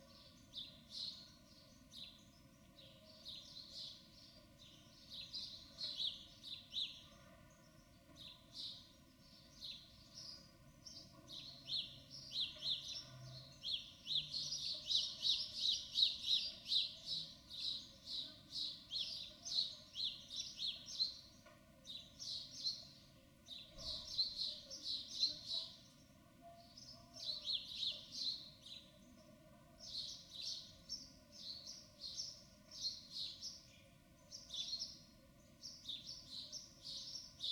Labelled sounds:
House Sparrow (Passer domesticus)